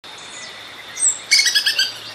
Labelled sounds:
Sepia-capped Flycatcher (Leptopogon amaurocephalus)
- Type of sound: song
- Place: Cocalzinho de Goiás, Goiás, Parque Estadual dos Pirineus, Brazil
- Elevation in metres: 1200
- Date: 2018-01-18 07:06